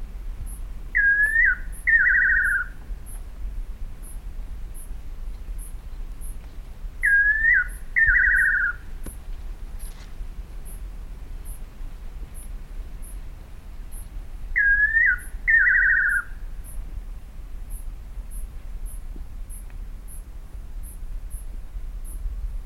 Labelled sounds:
Black-shouldered Nightjar (Caprimulgus nigriscapularis)
- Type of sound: song